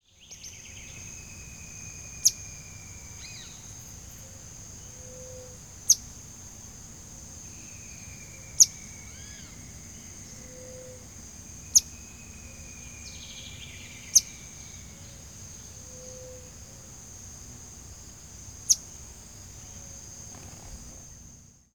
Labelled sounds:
Yellow-browed Tody-Flycatcher (Todirostrum chrysocrotaphum)
- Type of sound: call
- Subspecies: guttatum
- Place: Iranduba, Amazonas, Brazil
- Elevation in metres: 20
- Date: 2020-03-14 07:30